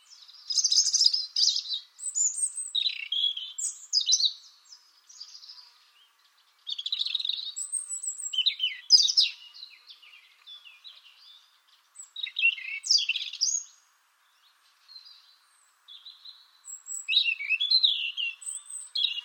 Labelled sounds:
European Robin (Erithacus rubecula)
- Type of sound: song